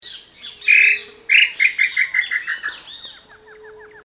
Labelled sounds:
Tataupa Tinamou (Crypturellus tataupa)
- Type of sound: canto
- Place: Hotel Pedra dos Ventos, Quixada-CE, Ceará, Brazil
- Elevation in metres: 215
- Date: 2016-03-21 06:55
- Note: habitat:Mata Seca; recorder:Sony PCM-M10; microphone:Não; weather:Nublado